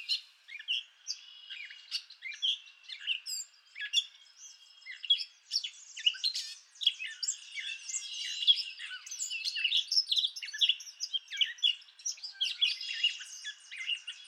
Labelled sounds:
Grey Catbird (Dumetella carolinensis)